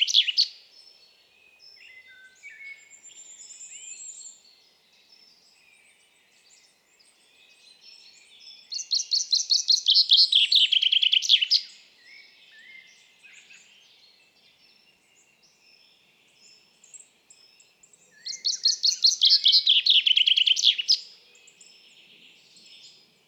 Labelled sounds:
Common Chaffinch (Fringilla coelebs)
- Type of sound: song